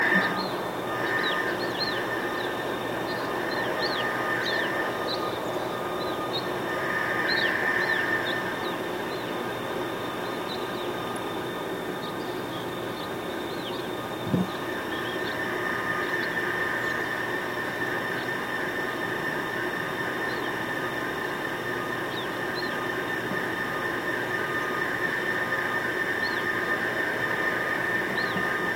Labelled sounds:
Evening Grosbeak (Hesperiphona vespertina)
- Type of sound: call, flight call
- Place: Big Bear City Hall, San Bernardino County, California, United States
- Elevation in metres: 2100
- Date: 2014-12-07 09:12
- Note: Type 1 and 2 evening grosbeaks. Recorded next to Big Bear City Hall in an area with ponderosa, lodgepole, and sugar pine, incense cedar, junipers, poplars, willows, cottonwoods, and some exotics. Birds seen only in flight, but also heard from the tops of nearby trees. Equipment: Olympus LS-10 with a Telinga 22 inch dish and a Sennheiser ME62 microphone. Modifications to the file: cropped. Relatively loud noise from machinery and traffic on a nearby street is also audible